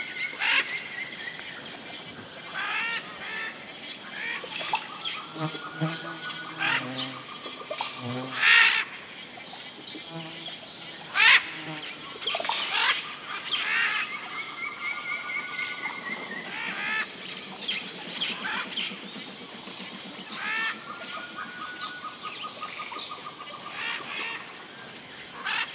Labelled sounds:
Blue-and-yellow Macaw (Ara ararauna)
- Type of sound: song
- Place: Cana, Darien Province, Panama
- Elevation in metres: 850
- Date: 2019-05-02 17:12